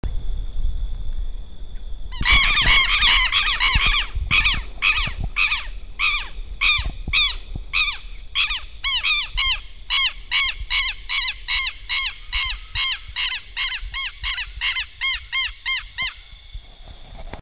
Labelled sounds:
Southern Lapwing (Vanellus chilensis)
- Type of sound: flushing call
- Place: PROCOSARA, PN San Rafael, Paraguay
- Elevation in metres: 300
- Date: 2007-03-19